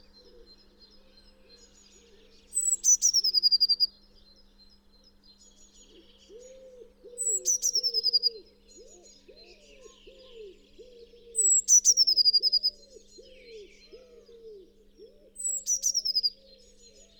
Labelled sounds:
Eurasian Blue Tit (Cyanistes caeruleus)
- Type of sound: song
- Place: Ryedale District (near Helperthorpe), North Yorkshire, England, United Kingdom
- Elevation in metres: 80
- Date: 2016-05-01 05:26